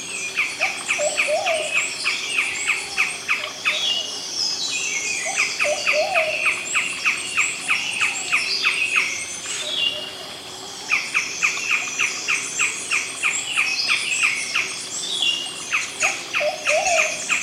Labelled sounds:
White-crowned Tapaculo (Scytalopus atratus)
- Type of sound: song